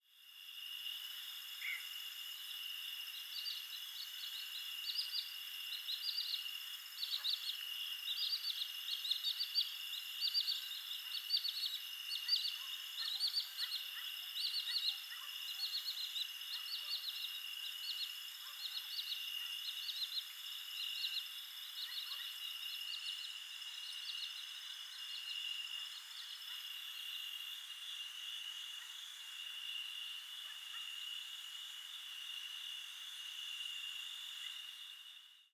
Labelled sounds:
Wood Sandpiper (Tringa glareola)
- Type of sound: nocturnal flight call
- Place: Sakhalvasho, Adjara, Georgia
- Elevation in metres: 340
- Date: 2021-09-15 21:01